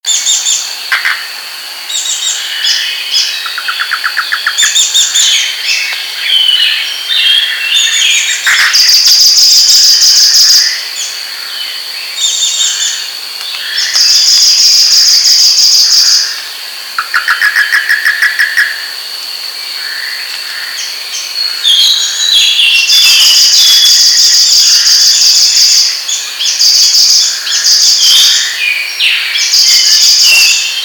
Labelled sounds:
Chapin's Apalis (Apalis chapini)
- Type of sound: call, song
- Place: Nyumbanitu, Udzungwa Mts, Iringa Region, Tanzania
- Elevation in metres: 1720
- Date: 1992-03-24 06:30
- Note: Both song and call can be heard here - a pair in duet. Also a large frog/toad in the middle